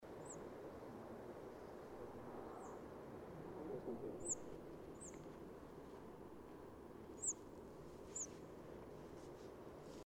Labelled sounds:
Hawfinch (Coccothraustes coccothraustes)
- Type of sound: call
- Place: Acres Down site2, United Kingdom
- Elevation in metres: 80
- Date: 2017-02-12 15:00